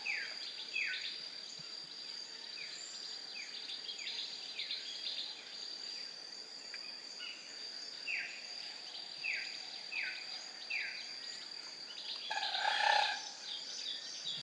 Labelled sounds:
African Broadbill (Smithornis capensis)
- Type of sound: song